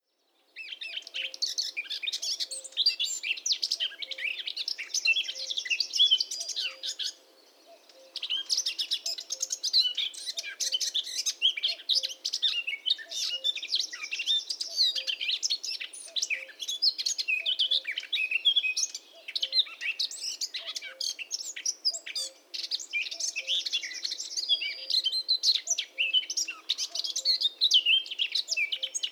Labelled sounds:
Eurasian Blackcap (Sylvia atricapilla)
- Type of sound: song
- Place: Gmina Wyry (near Tychy), Powiat mikołowski, śląskie, Poland
- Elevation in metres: 260
- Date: 2020-05-02 19:30